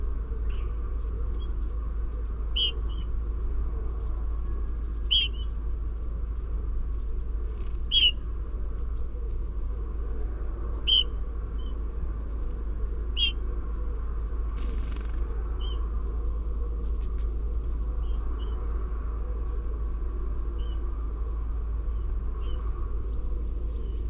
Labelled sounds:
Eurasian Bullfinch (Pyrrhula pyrrhula)
- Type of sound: call
- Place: Ryedale District (near Helperthorpe), North Yorkshire, England, United Kingdom
- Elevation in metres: 80
- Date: 2009-08-31